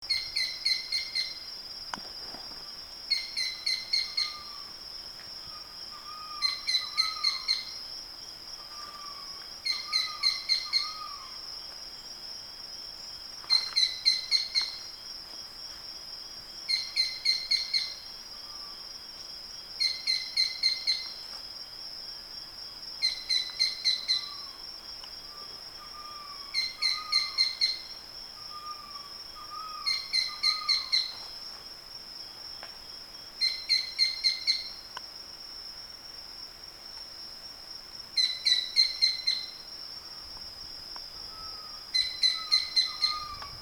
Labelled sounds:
Western Woodhaunter (Automolus virgatus)
- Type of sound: song
- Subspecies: cordobae
- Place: RNA Arrierito Antioqueño, Anorí, Antioquia, Colombia
- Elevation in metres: 1800
- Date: 2010-01-24 17:30